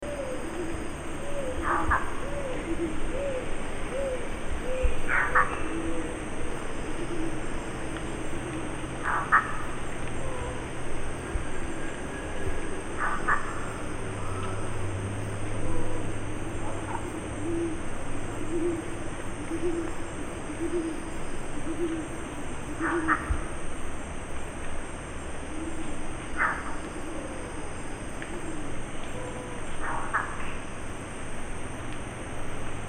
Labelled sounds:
Yellow-faced Myna (Mino dumontii)
- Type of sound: call
- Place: Nimbokrang, Papua, Indonesia
- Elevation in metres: 70
- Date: 2014-07-27 13:27